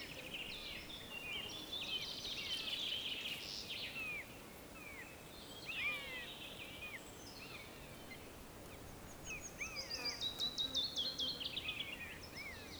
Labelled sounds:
Willow Warbler (Phylloscopus trochilus)
- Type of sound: song